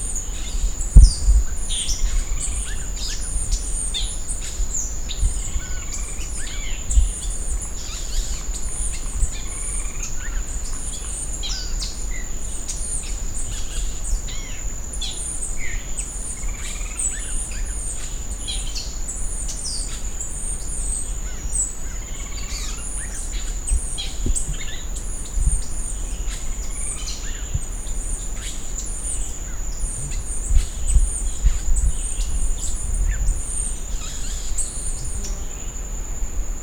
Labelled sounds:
Violaceous Euphonia (Euphonia violacea)
- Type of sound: mimic